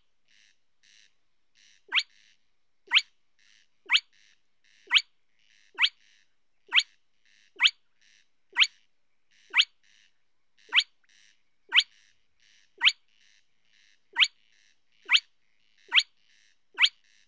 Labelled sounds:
Spotted Crake (Porzana porzana)
- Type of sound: song